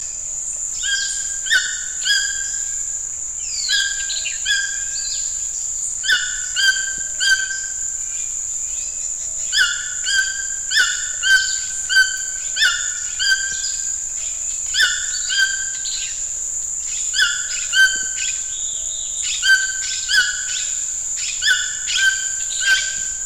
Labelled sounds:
White-throated Toucan (Ramphastos tucanus)
- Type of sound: song
- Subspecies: tucanus
- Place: Caño Colorado, Monagas 0 -, Venezuela
- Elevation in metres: 20
- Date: 1994-03-05